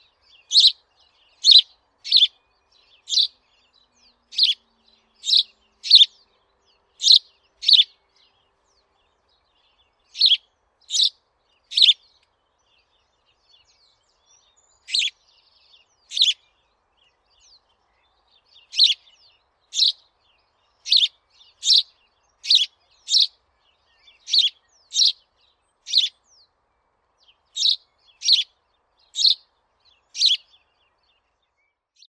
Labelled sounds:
House Sparrow (Passer domesticus)
- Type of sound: song